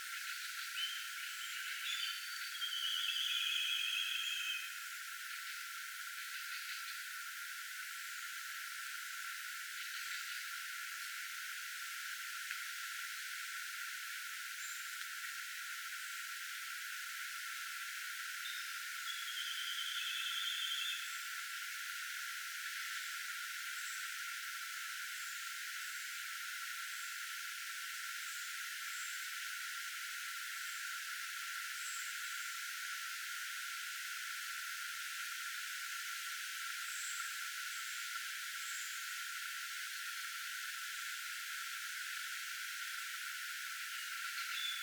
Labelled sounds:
Black Kite (Milvus migrans)
- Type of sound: call